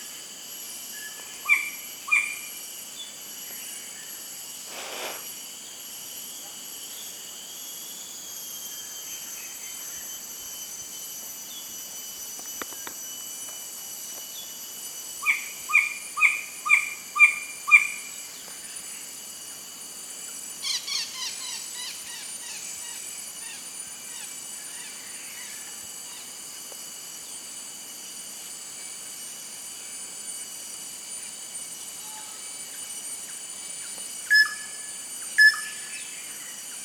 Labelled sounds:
Greater Racket-tailed Drongo (Dicrurus paradiseus)
- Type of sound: call
- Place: Central Catchment Nature Reserve, Singapore
- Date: 2022-01-18 09:11